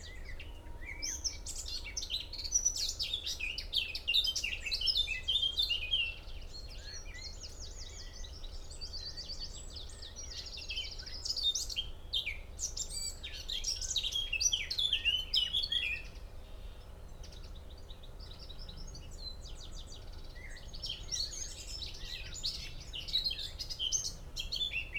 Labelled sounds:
Eurasian Blackcap (Sylvia atricapilla)
- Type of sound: song